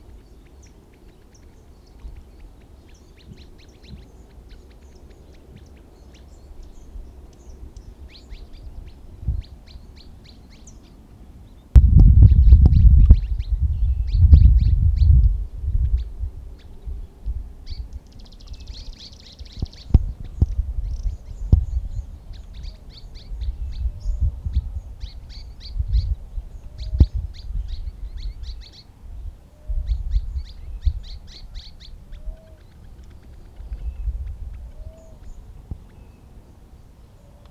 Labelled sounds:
Levaillant's Cisticola (Cisticola tinniens)
- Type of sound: call